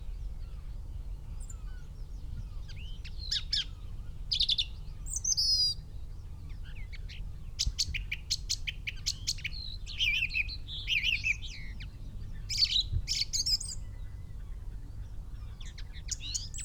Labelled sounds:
Song Thrush (Turdus philomelos)
- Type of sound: song
- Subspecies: clarkei
- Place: Ryedale District, (near Helperthorpe), North Yorkshire, England, United Kingdom
- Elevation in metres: 90
- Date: 2021-02-27 08:05